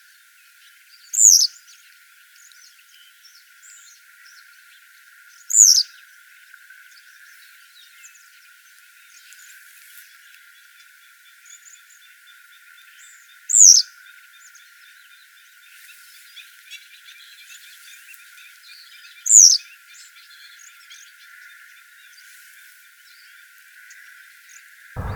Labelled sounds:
Western Yellow Wagtail (Motacilla flava)
- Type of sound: song